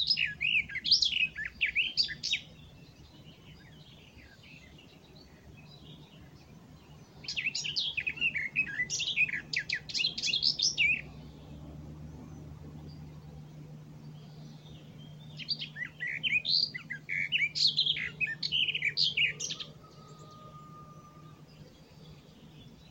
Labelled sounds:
Garden Warbler (Sylvia borin)
- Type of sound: song